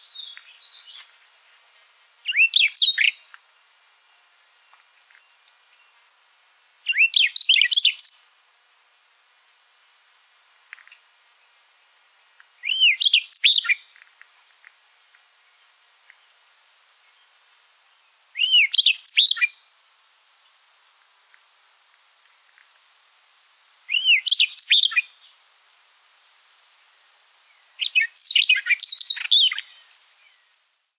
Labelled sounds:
Siberian Rubythroat (Calliope calliope)
- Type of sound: song